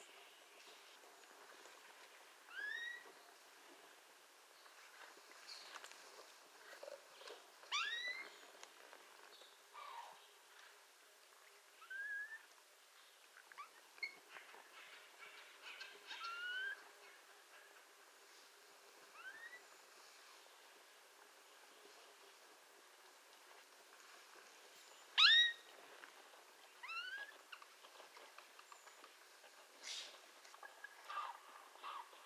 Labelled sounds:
Eared Quetzal (Euptilotis neoxenus)
- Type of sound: call